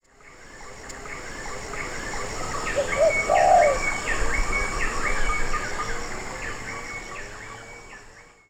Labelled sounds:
Spotted Dove (Spilopelia chinensis)
- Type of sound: song
- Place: Danum Oil Palm, Sabah, Borneo, Malaysia
- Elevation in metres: 300